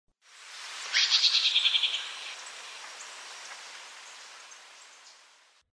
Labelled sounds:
Yellow-throated Vireo (Vireo flavifrons)
- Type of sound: call, call-chatter
- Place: Montibelli, Nicaragua
- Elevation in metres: 500